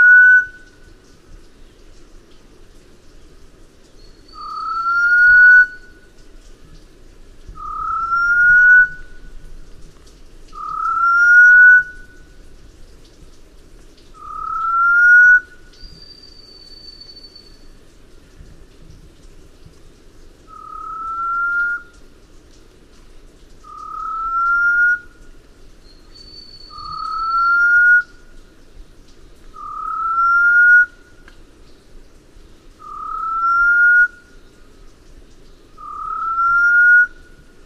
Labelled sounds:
Chestnut-breasted Partridge (Arborophila mandellii)
- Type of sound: song